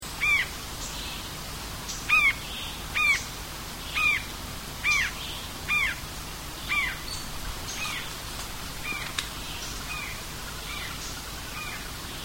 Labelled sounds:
Plain Antvireo (Dysithamnus mentalis)
- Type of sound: call
- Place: Parque do Zizo, Sao Paulo State, Brazil
- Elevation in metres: 630
- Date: 2005-11-27 9:00
- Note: a pair foraging, making descending calls